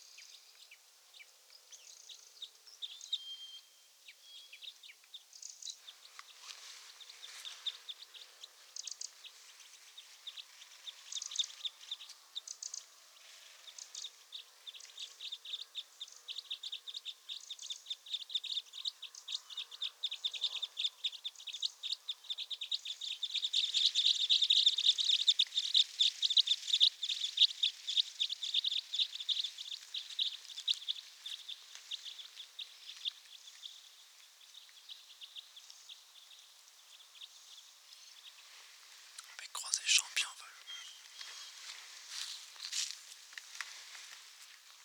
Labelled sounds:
Red Crossbill (Loxia curvirostra)